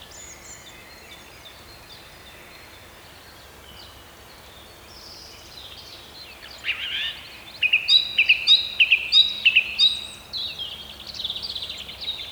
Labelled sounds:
Song Thrush (Turdus philomelos)
- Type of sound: song